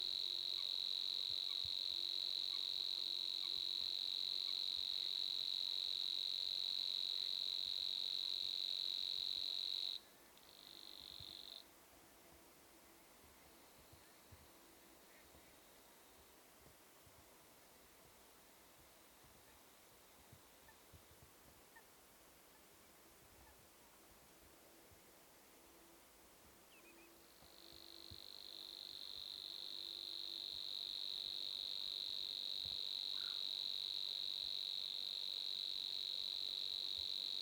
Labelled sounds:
Savi's Warbler (Locustella luscinioides)
- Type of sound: song
- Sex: male
- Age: adult
- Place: Arrondissement d'Abbeville (near Noyelles-sur-Mer), Somme, Hauts-de-France, France
- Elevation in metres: 0
- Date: 2021-04-28 01:27